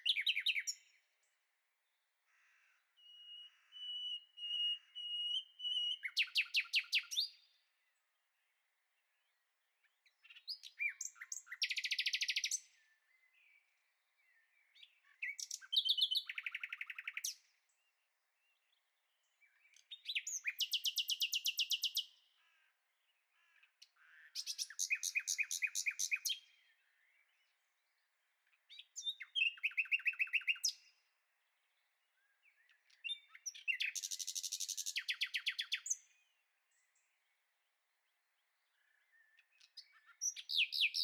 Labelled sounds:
Common Nightingale (Luscinia megarhynchos)
- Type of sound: song